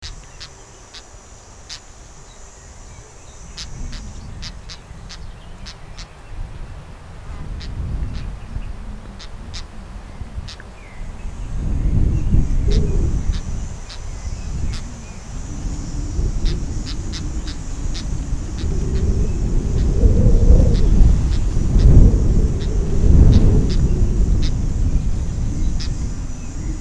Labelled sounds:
Western Black-eared Wheatear (Oenanthe hispanica)
- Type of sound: alarm call
- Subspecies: melanoleuca
- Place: Croatia Paklenica, Croatia
- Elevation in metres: 600
- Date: 2011-06-16